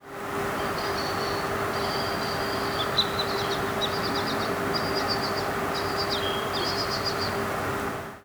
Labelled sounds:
Little Owl (Athene noctua)
- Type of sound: call
- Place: Luz de Tavira (near Luz (Luz de Tavira)), Tavira, Faro, Portugal
- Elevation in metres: 40
- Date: 2023-08-14 03:47